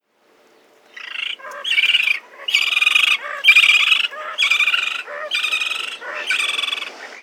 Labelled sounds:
Parakeet Auklet (Aethia psittacula)
- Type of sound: Call
- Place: St. Paul Island, Alaska, United States
- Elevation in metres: 3
- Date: 2012-05-13 12:42